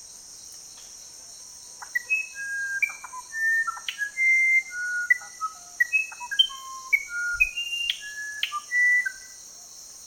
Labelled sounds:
Musician Wren (Cyphorhinus arada)
- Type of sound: song